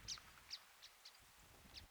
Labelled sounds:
Blyth's Pipit (Anthus godlewskii)
- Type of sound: flight call
- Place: Ouessant, Finistère, Bretagne, France
- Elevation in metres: 10
- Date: 2018-10-22 16:35